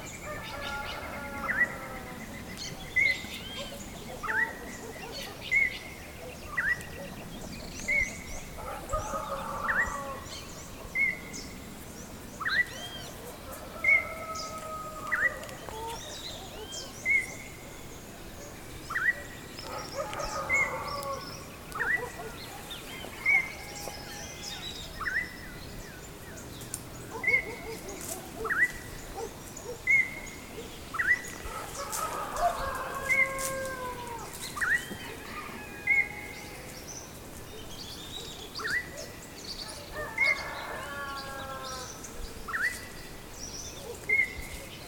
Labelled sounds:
Rosy Thrush-tanager (Rhodinocichla rosea)
- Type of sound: song